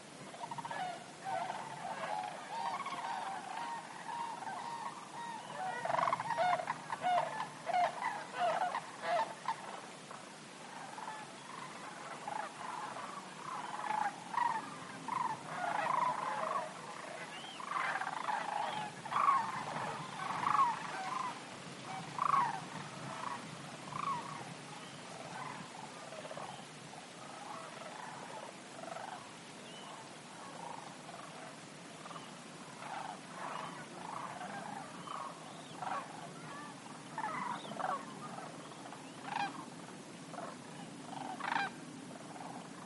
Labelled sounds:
Sandhill Crane (Antigone canadensis)
- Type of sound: call